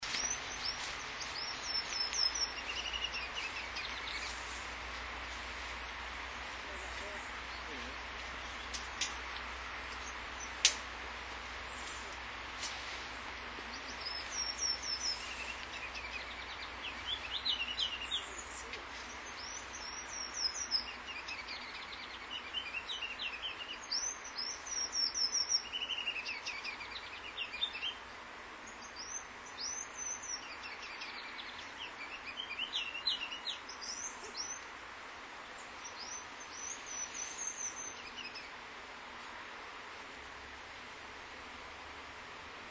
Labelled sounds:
Ruby-crowned Kinglet (Corthylio calendula)
- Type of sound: song
- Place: Swan Lake, Victoria, Vancouver Island, BC, Canada
- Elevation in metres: 60
- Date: 2014-03-23 11:00
- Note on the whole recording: Different individual than other tracks of RCKI from same location and date; this bird was fairly dark greenish-grey